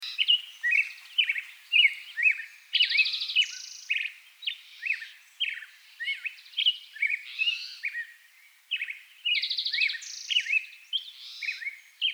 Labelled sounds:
Black-headed Grosbeak (Pheucticus melanocephalus)
- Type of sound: dawn song
- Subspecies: melanocephalus
- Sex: male
- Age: adult
- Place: Barfoot Park, Chiricahua Mountains, Cochise County, Arizona, United States
- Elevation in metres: 2500
- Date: 2022-08-01 05:11
- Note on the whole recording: singing from one of the lower limbs of a tall, dead, burned tree, then 10 m up on a semi-exposed perch on top of a broken off dead conifer; interval shortened at 2:54 to remove a partial annotation, by which time it had resumed singing from another perch